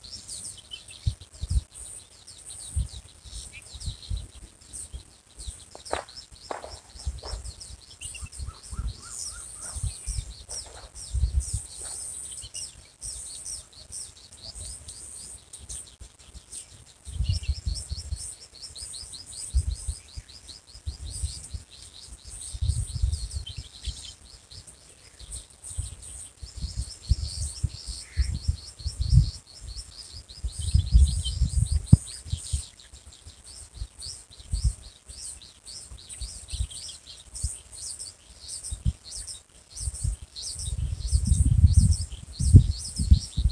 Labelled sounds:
Oriental Skylark (Alauda gulgula)